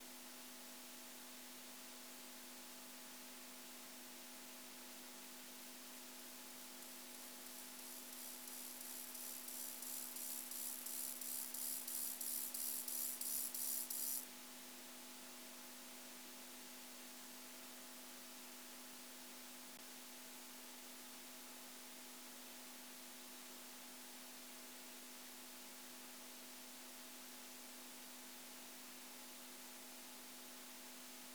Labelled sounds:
Chorthippus mollis
- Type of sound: calling song
- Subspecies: ignifer
- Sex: male
- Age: adult
- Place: Valais, Hohtenn – Ladu, Switzerland
- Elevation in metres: 1100
- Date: 1991-08-06
- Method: studio recording